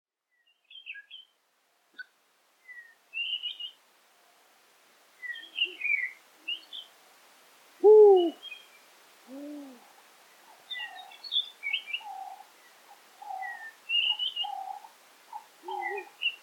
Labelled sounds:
Spotted Eagle-Owl (Bubo africanus)
- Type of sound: duet
- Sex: female, male
- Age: adult
- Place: JB Marks Local Municipality (near Buffelsvallei), Southern DC, North West, South Africa
- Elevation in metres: 1500
- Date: 2021-09-01 05:30
- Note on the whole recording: Calling in the dark from deaf tree. Against side of koppie